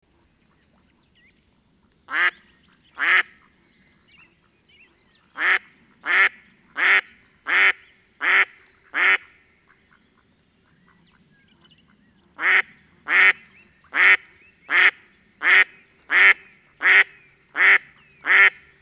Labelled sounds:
Mallard (Anas platyrhynchos)
- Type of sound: song
- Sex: female
- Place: Ryholm, Västergötland, Sweden
- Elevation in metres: 90
- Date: 2014-05-09 21:19